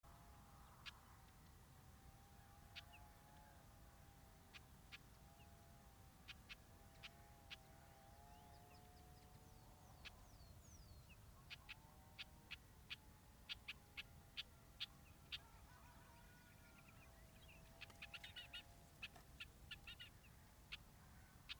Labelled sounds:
Booted Warbler (Iduna caligata)
- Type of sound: alarm call, song
- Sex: male
- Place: Cheboksarskiy Rayon, Chuvashia, Russian Federation
- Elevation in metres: 130
- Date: 2020-07-04 08:00